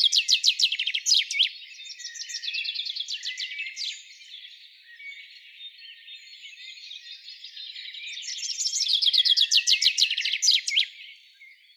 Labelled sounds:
Common Chaffinch (Fringilla coelebs)
- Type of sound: song